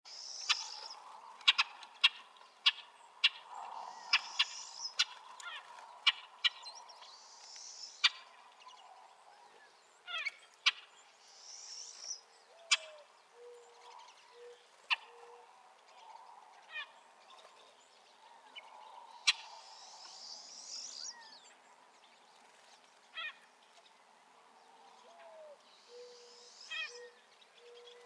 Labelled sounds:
Scott's Oriole (Icterus parisorum)
- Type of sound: call
- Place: Portal, Arizona, United States
- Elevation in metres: 1400
- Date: 2013-04-27 06:41
- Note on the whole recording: several types of calls from multiple birds at a jelly feeder